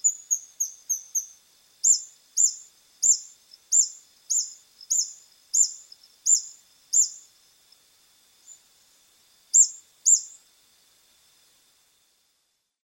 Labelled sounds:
White-bellied Hummingbird (Elliotomyia chionogaster)
- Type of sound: song